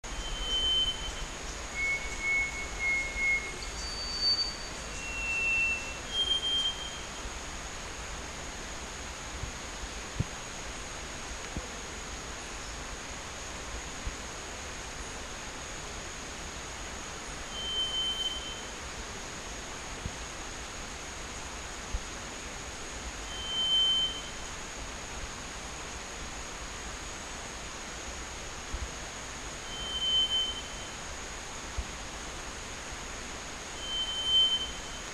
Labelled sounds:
Rufous-throated Solitaire (Myadestes genibarbis)
- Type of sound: song
- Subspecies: dominicanus
- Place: Saint Paul Parish, Dominica
- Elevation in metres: 800
- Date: 2016-06-22 15:45
- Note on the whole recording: Extended recording of individual giving full repertoire of usual song